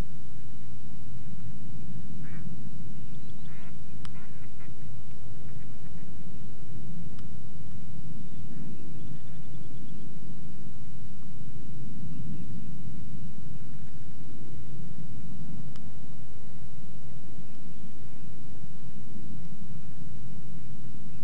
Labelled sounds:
Mallard (Anas platyrhynchos)
- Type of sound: nocturnal flight call